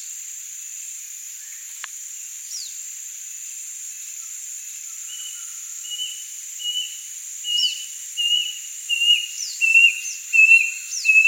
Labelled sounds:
Brush Cuckoo (Cacomantis variolosus)
- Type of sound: song